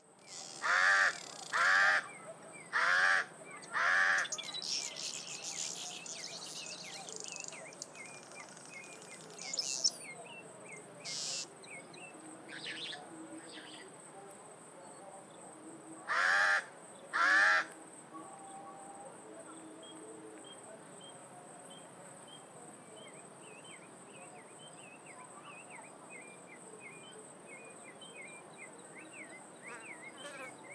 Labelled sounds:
Pied Crow (Corvus albus)
- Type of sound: call
- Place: Station de recherche de SOTUBA, Bamako, Mali
- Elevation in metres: 320
- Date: 2019-06-16 17:45